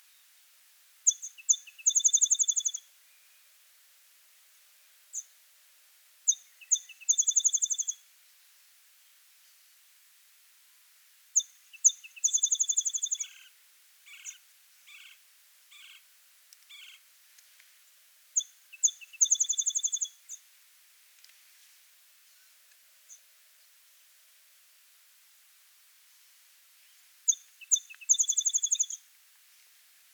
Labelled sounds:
Rufous-winged Sparrow (Peucaea carpalis)
- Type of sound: song
- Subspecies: bangsi
- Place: Minas Mordor, Sinaloa, Mexico
- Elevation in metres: 50
- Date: 2020-03-14 08:30